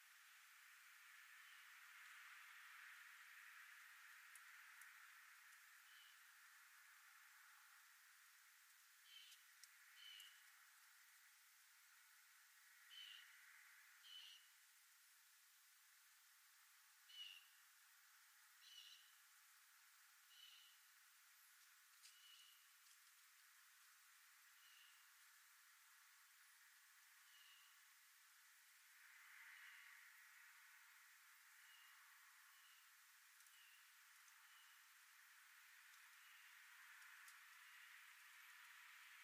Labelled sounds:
Sandwich Tern (Thalasseus sandvicensis)
- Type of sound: nocturnal flight call
- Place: Saint-Avertin, Indre-et-Loire, Centre-Val de Loire, France
- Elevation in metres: 80
- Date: 2020-08-06 04:47